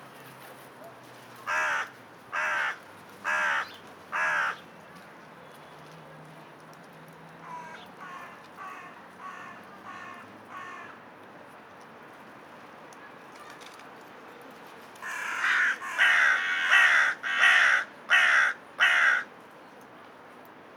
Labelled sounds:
Carrion Crow (Corvus corone)
- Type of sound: alarm call, call
- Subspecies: corone
- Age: adult
- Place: Paris, Arrondissement de Paris, Île-de-France, France
- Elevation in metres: 40
- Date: 2020-02-25 12:00
- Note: Birds calling at a feeding opportunity in a public park. Distance: <5m Edits: -6dB HPF at 500 Hz Equipment: Olympus LS-11 (internal mics)